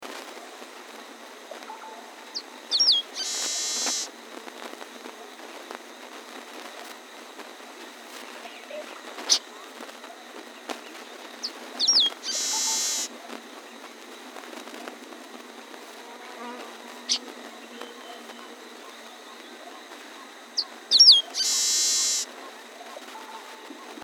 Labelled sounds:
Red-breasted Blackbird (Leistes militaris)
- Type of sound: song
- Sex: male
- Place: Carauari, State of Amazonas, Brazil
- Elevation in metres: 100
- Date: 2014-12-02 08:30